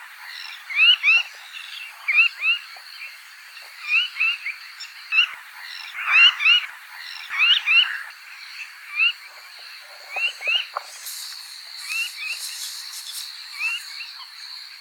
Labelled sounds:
Red Knot (Calidris canutus)
- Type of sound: flight call
- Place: Lansargues, Hérault, Occitanie, France
- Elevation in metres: 0
- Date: 2017-05-20 20:30